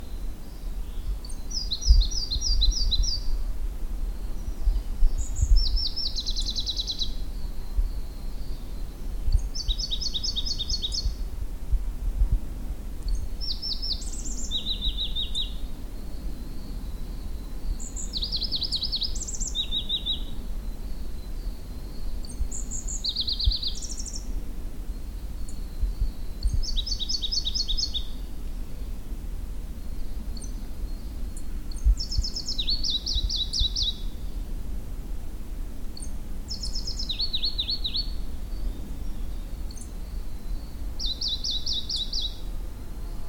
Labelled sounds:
Pallas's Leaf Warbler (Phylloscopus proregulus)
- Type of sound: song
- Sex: male
- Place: Jeongseon, Gangwon-do, South Korea
- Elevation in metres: 1290
- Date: 2020-06-04 05:53